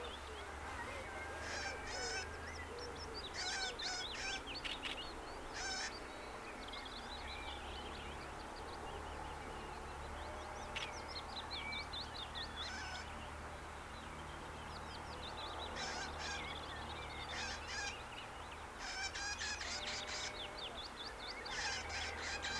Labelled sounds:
Great Grey Shrike (Lanius excubitor)
- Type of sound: mimicry/imitation, song
- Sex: male
- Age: adult
- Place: Emsworthy, Dartmoor, Devon, England, United Kingdom
- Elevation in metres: 360
- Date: 2019-04-11 07:25
- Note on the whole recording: These odd shrieking sounds are from a Great Grey Shrike... that is how these birds got their name - the same imitative sound as the work "shriek". The recording contains camera shutter sounds from 0:04 - this was not the shrike! There is possible mimicry of wheatear from 0:28 (compare with my recording XC468546). Recorded on a clear, sunny and warm morning with an Olympus LS-12 and Sennheiser ME66 on a tripod. EQ adjusted below 1000 Hz to reduce road noise. Having looked at photographs that others took of this bird I concluded that it is a male based on dark lores and lack of pale patch at the base of the lower mandible. I also made other recordings of this bird: XC468570 XC468573 XC468575